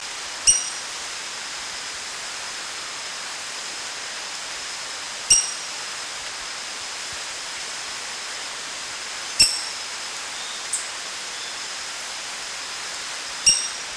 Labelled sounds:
Golden Grosbeak (Pheucticus chrysogaster)
- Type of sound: call
- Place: Santa Marta Lorenzo road, Magdalena, Colombia
- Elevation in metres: 500
- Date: 1994-01-03 09:50
- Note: ID certainty 100%. (Archiv. tape 24 side B track 21 seq. A)